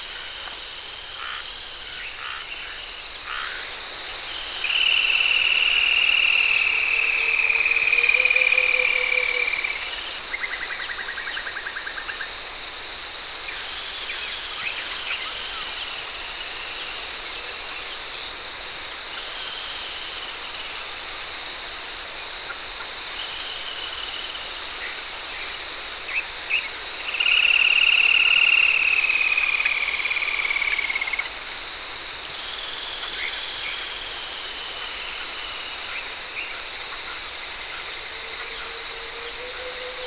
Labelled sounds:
Rufous-sided Crake (Laterallus melanophaius)
- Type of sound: ID certainty 90%. (Archiv. tape 331 side B track 11 seq. A)